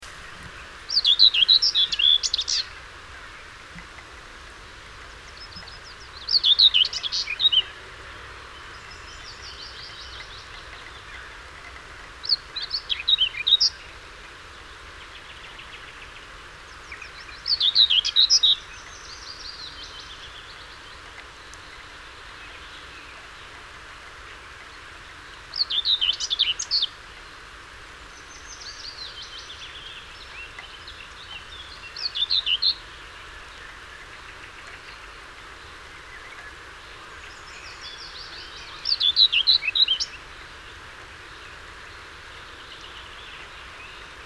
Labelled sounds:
Common Whitethroat (Curruca communis)
- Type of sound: song
- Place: fifth spur; on Wale, Warsaw (piąta ostroga na Wielorybie, Warszawa), Poland
- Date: 2012-06-01 12:40
- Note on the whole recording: hybrid - probable